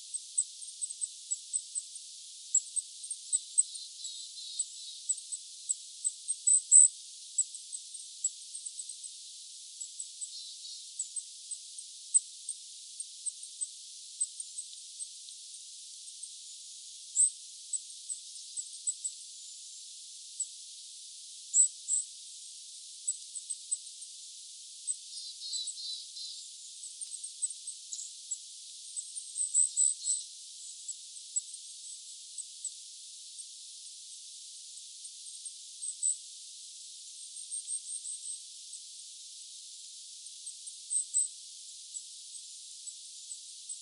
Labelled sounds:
Goldcrest (Regulus regulus)
- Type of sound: call